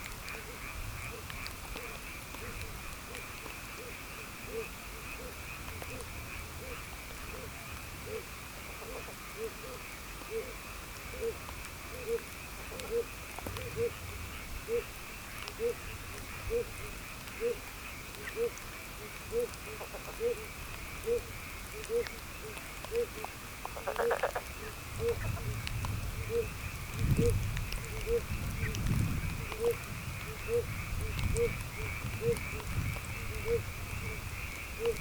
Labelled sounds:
Von Schrenck's Bittern (Ixobrychus eurhythmus)
- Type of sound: song